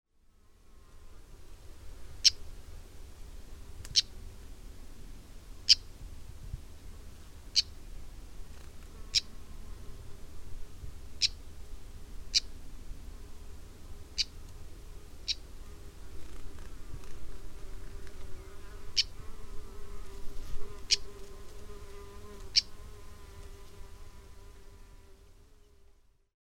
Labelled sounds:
Marmora's Warbler (Curruca sarda)
- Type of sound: call
- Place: Montegrosso, Haute-Corse, Corse, France
- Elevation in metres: 220
- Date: 2015-06-01 19:30